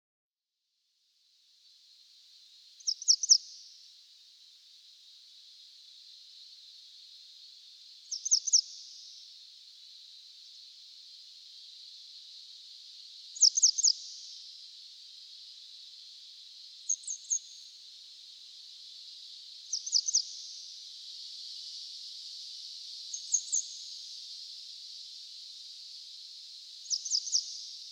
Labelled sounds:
Grey Wagtail (Motacilla cinerea)